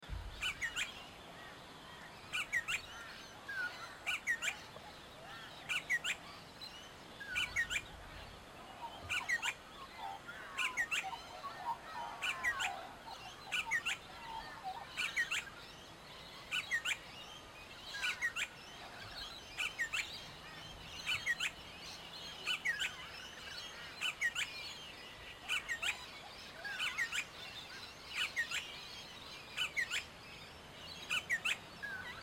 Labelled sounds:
Pale-headed Rosella (Platycercus adscitus)
- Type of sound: call
- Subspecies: palliceps
- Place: Mudgeeraba, Queensland, Australia
- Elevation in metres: 10
- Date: 2014-12-24 07:00
- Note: An adult bird calling from a tree in the early morning